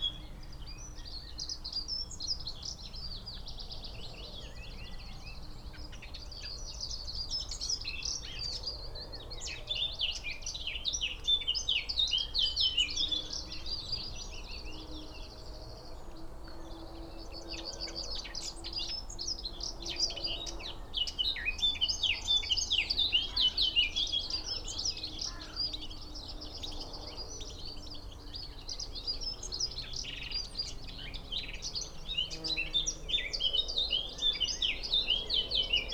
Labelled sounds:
Eurasian Blackcap (Sylvia atricapilla)
- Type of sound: song